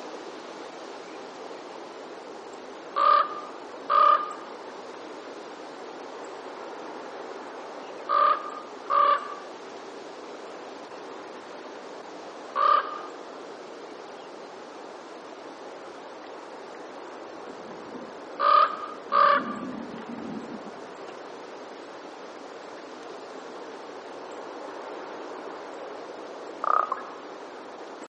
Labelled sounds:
Northern Raven (Corvus corax)
- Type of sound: call